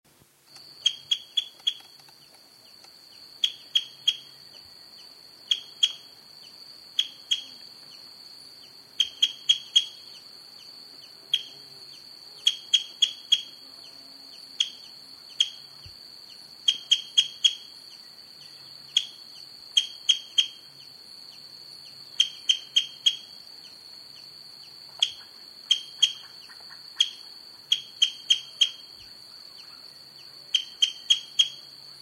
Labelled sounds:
Scale-crested Pygmy Tyrant (Lophotriccus pileatus)
- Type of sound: call?
- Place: RNA Reinita Cielo Azul, San Vicente de Chucuri, Santander, Colombia
- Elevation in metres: 1600
- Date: 2007-04-29